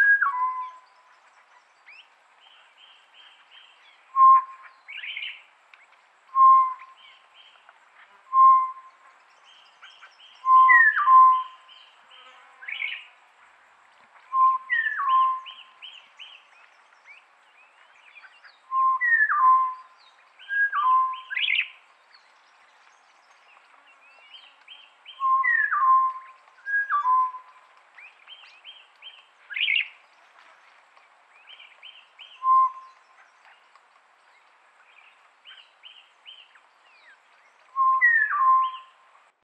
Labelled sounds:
East Coast Boubou (Laniarius sublacteus)
- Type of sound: song